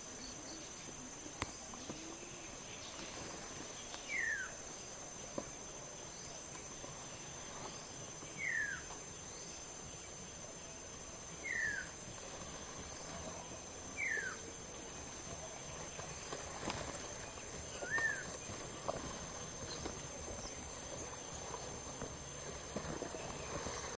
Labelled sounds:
Red-throated Alethe (Chamaetylas poliophrys)
- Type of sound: call